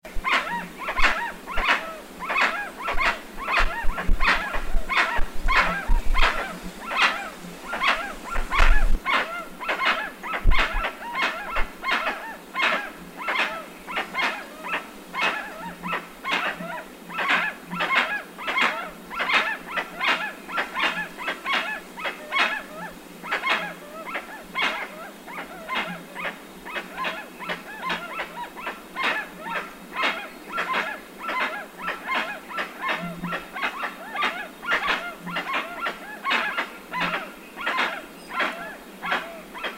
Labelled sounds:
Dusky-legged Guan (Penelope obscura)
- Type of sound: alarm call
- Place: Itararé, São Paulo, Brazil
- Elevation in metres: 750
- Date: 2011-08-31 07:00
- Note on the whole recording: FNJV 29565 - Casa da Floresta